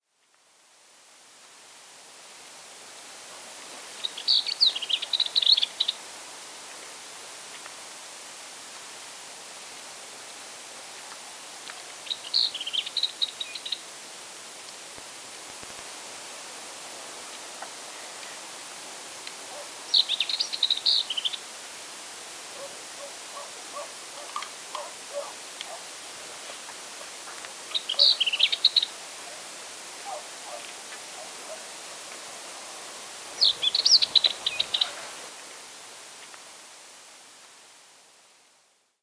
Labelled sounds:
Eastern Subalpine Warbler (Curruca cantillans)
- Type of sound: song
- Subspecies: albistriata
- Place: Mount Ymittos, Greece
- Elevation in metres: 700
- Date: 2017-04-30 09:30